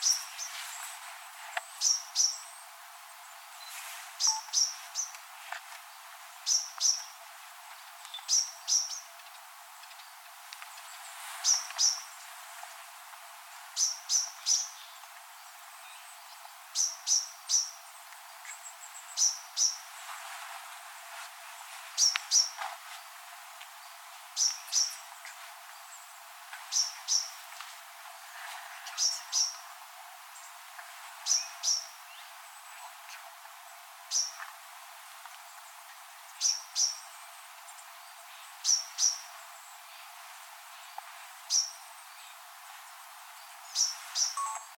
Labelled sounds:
Chinese Beautiful Rosefinch (Carpodacus davidianus)
- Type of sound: call